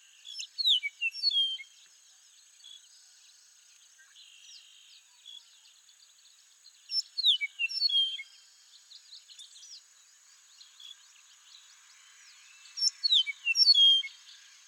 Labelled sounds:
Eastern Meadowlark (Sturnella magna)
- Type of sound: song